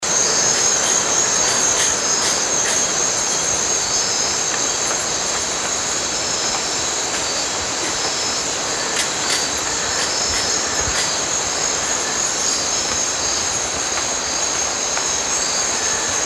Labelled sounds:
Oilbird (Steatornis caripensis)
- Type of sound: flight calls
- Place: Esmeraldas: right bank Rio Santiago, above Estero Pote 7 km E Playa de Oro, Ecuador
- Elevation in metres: 85
- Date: 1999-10-22 22:45